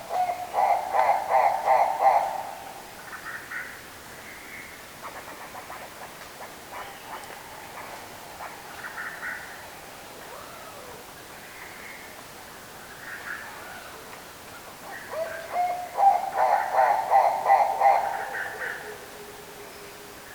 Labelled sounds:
Livingstone's Turaco (Tauraco livingstonii)
- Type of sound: song